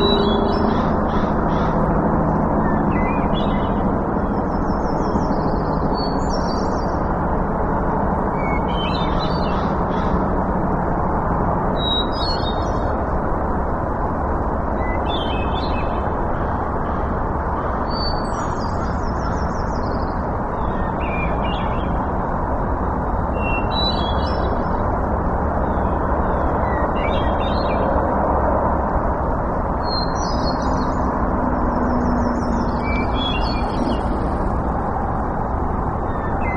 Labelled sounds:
Hermit Thrush (Catharus guttatus)
- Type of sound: song